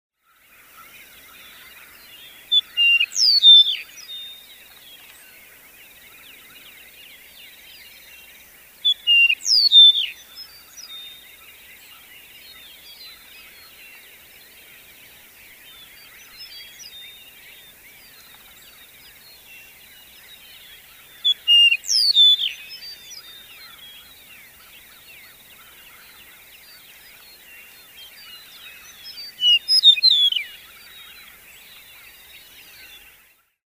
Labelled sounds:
Eastern Meadowlark (Sturnella magna)
- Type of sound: song
- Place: River Lakes Conservation Area near Viera, Brevard Co, Florida, United States
- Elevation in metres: 0
- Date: 2018-04-20 06:26